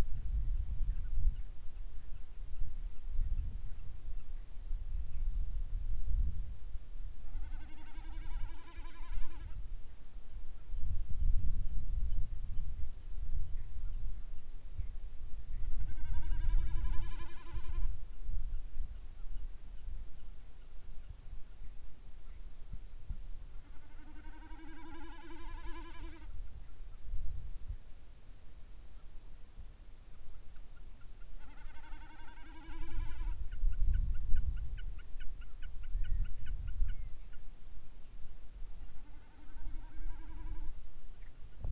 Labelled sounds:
Common Snipe (Gallinago gallinago)
- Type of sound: song